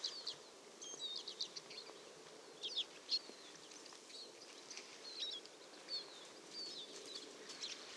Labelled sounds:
Lesser Redpoll (Acanthis cabaret)
- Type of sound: flight call
- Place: Saint-Léger-en-Yvelines, Yvelines, Île-de-France, France
- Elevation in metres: 130
- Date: 2021-02-14 08:00